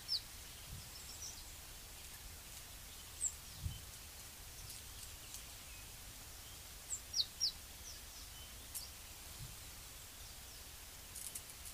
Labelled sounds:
Great Tit (Parus major)
- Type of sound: call